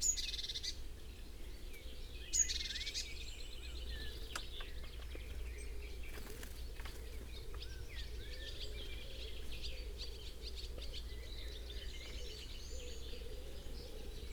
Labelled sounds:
Eurasian Blue Tit (Cyanistes caeruleus)
- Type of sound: call